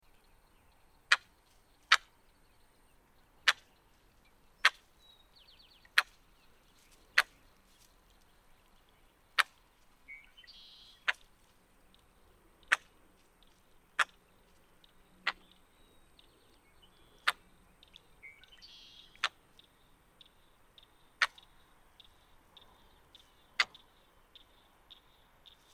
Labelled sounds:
Limpkin (Aramus guarauna)
- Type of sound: call
- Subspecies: pictus
- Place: Chapel Trail Nature Preserve, Pembroke Pines, Broward Co., Florida, United States
- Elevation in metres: 8
- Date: 2012-05-19 11:20
- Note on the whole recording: response to playback; single note calls from a second individual close to the one in XC102268, possibly the other member of a pair? These calls given while the bird was perched on the edge of the marsh moving in and out of vegetation